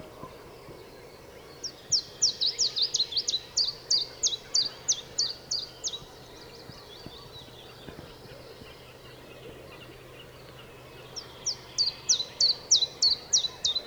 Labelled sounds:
Common Chiffchaff (Phylloscopus collybita)
- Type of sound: song